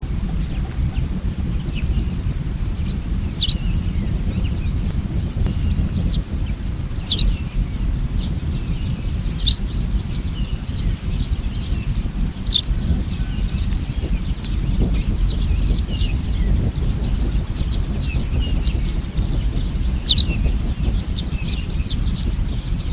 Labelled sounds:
White Wagtail (Motacilla alba)
- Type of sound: song
- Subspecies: alba
- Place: Zlatinata, Strelcha, Pazardzhik Province, Bulgaria
- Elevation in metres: 480
- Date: 2015-03-06 16:44